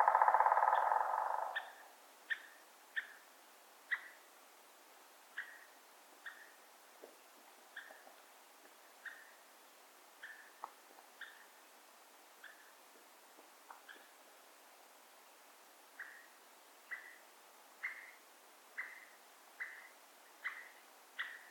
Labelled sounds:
White-backed Woodpecker (Dendrocopos leucotos)